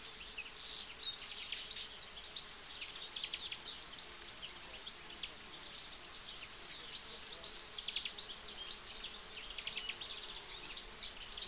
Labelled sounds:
European Greenfinch (Chloris chloris)
- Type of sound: call